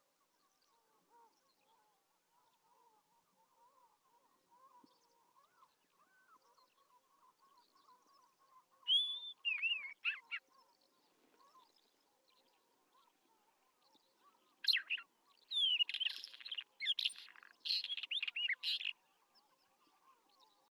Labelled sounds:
Isabelline Wheatear (Oenanthe isabellina)
- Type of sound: song